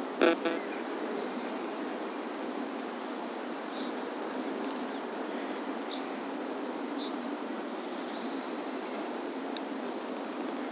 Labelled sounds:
Yellowhammer (Emberiza citrinella)